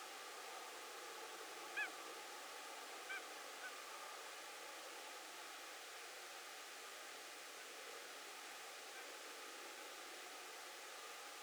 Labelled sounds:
Eurasian Coot (Fulica atra)
- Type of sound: nocturnal flight call
- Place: Hov, Uppsala, Uppsala län, Sweden
- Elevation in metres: 30
- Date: 2023-04-22 22:48